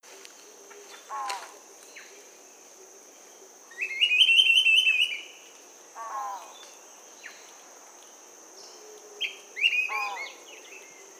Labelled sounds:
Bright-rumped Attila (Attila spadiceus)
- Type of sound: song
- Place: Gamboa, Colon province, Panama
- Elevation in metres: 30
- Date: 2019-01-31 07:30